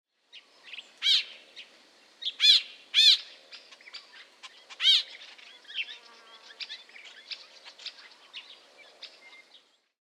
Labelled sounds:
White-breasted Woodswallow (Artamus leucorynchus)
- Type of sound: call
- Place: Mount Wood Homestead area, Sturt NP, New South Wales, Australia
- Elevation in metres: 130
- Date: 2020-08-28 17:00